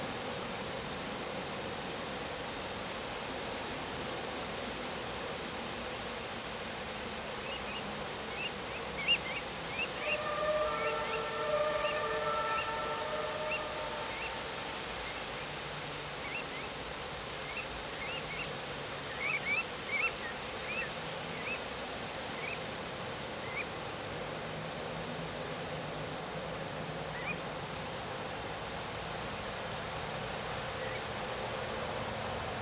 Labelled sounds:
Red Knot (Calidris canutus)
- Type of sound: nocturnal flight call
- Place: Rochefort, Namur, Wallonie, Belgium
- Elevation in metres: 240
- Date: 2023-08-25 23:02